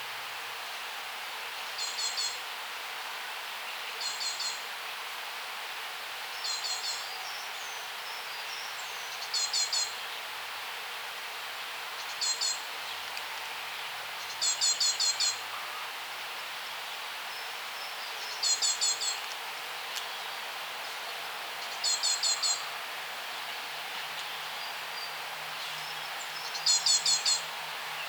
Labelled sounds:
Great Tit (Parus major)
- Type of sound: begging call, call
- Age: adult
- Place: Gemeinde Schlins (near Schlins), Feldkirch, Vorarlberg, Austria
- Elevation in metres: 550
- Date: 2021-02-25 12:00
- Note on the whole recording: unattended recording, garden - forest edge, mikro was situated close to a aspen tree with a woodpeckers hole (yesterday I saw a Great Spotted Woodpecker preparing the hole), weather is "fine" (=spring), at (2:16) the calls getting louder, so probably the bird is nearer to the hole entrance (?), at (2:50) you can hear wing beats (fluttering), then another call, apparently two birds, also in the first halve of the recording a second bird can be heard: typical calls of a Great Tit (0:55), courtship?